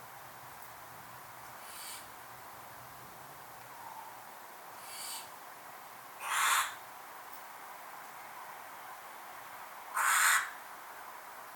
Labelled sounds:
Western Barn Owl (Tyto alba)